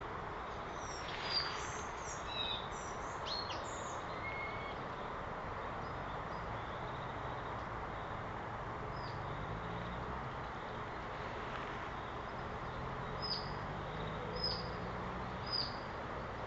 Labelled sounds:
Collared Flycatcher (Ficedula albicollis)
- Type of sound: call, song
- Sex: male
- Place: Cheboksary, gorod Cheboksary, Chuvashia, Russian Federation
- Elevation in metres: 160
- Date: 2013-05-29 13:00